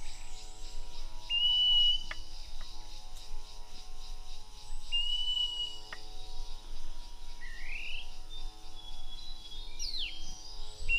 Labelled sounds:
Streaked Wren-Babbler (Gypsophila brevicaudata)
- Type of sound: call